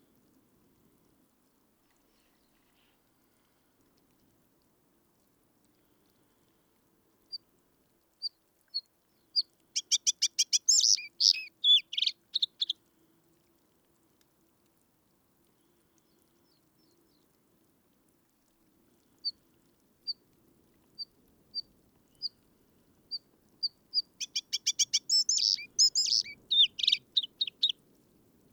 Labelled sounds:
Bluethroat (Luscinia svecica)